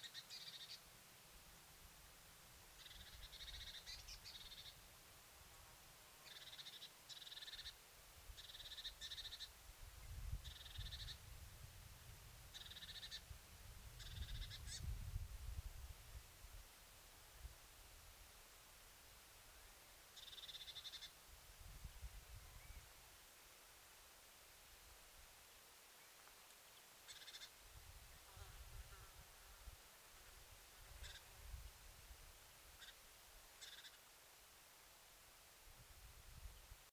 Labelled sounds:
Eurasian Blue Tit (Cyanistes caeruleus)
- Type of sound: alarm call